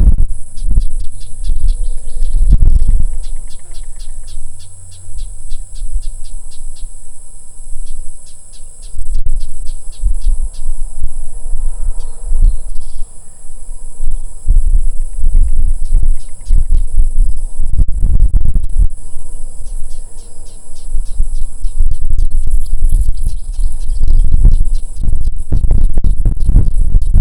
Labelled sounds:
Bell's Vireo (Vireo bellii)
- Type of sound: call
- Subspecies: bellii
- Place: 4 (near Mansfield), Red River Parish, Louisiana. RRNWR, Cemetery general area, United States
- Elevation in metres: 50
- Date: 2013-08-03 09:41
- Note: BAD/good. Same, after XC215885